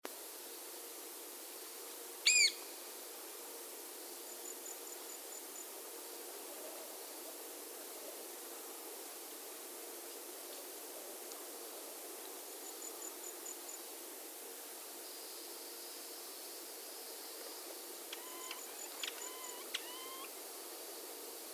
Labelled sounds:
Black-necked Woodpecker (Colaptes atricollis)
- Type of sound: call, drumming, song
- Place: Below Limon, Cajamarca Region, Peru
- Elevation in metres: 1300
- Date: 2004-10-16 18:00
- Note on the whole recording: Natural vocalizations and a drum from two birds: one on top of columnar cactus, another foraging in 'Bombax'-like tree in arid scrub down near Rio Maranon. Voice annotation and some dead air removed between sounds